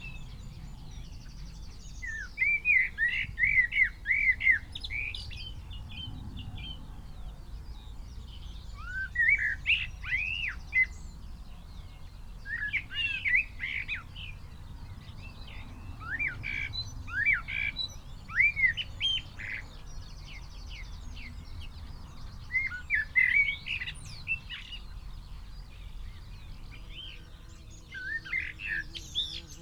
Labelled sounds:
Common Blackbird (Turdus merula)